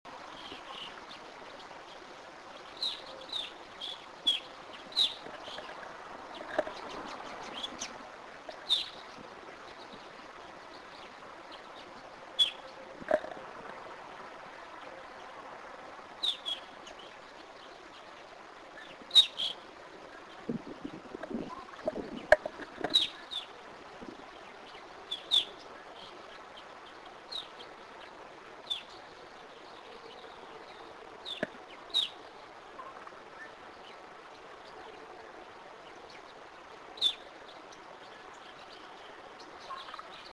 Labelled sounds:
Evening Grosbeak (Hesperiphona vespertina)
- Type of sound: call
- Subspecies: brooksi
- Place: Old Davis Rd, UC Davis, Solano Co., CA, United States
- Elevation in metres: 15
- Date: 2011-05-05 09:15